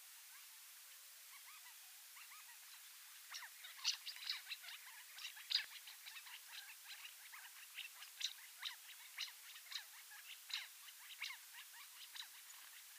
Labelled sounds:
Grey Thrasher (Toxostoma cinereum)
- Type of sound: song